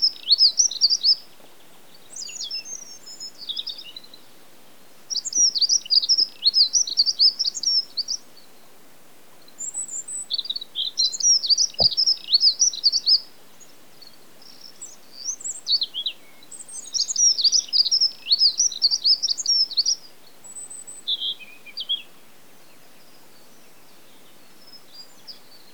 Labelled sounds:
Dunnock (Prunella modularis)
- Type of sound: song